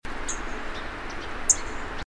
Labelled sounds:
Orange-crowned Warbler (Leiothlypis celata)
- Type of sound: call
- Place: Swan Lake, Victoria, Vancouver Island, BC, Canada
- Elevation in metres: 30
- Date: 2012-08-29 07:19